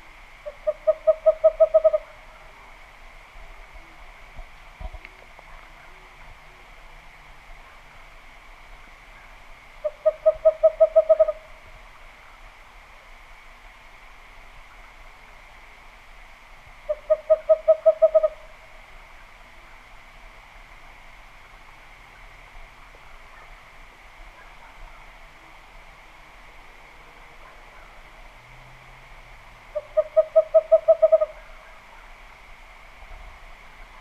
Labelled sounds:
Western Screech Owl (Megascops kennicottii)
- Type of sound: song